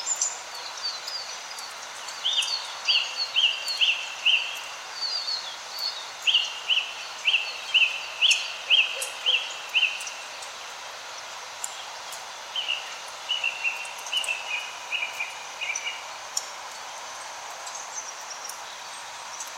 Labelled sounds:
Song Thrush (Turdus philomelos)
- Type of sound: song